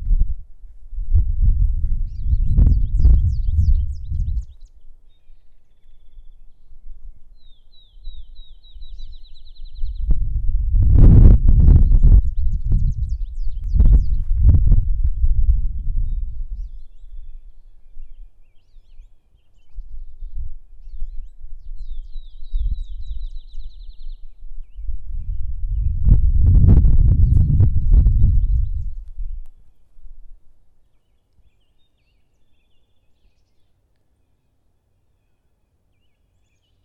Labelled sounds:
Field Sparrow (Spizella pusilla)
- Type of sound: song